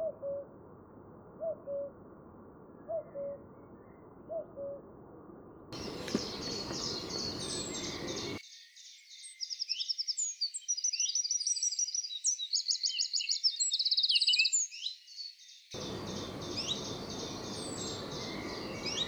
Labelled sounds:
Eurasian Wren (Troglodytes troglodytes)
- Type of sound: song